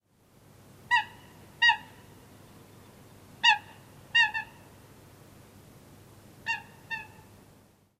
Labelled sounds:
Eurasian Coot (Fulica atra)
- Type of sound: nocturnal flight call
- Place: Dalfsen, Pleijendal (near Dalfsen), Dalfsen, Overijssel, Netherlands
- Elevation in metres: 10
- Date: 2019-04-15 02:00